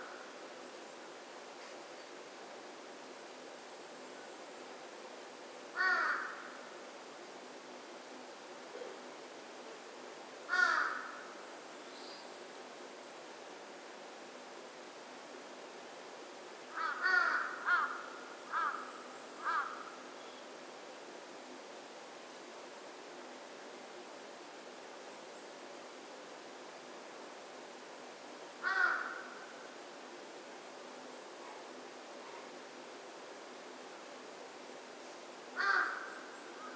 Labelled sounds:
Large-billed Crow (Corvus macrorhynchos)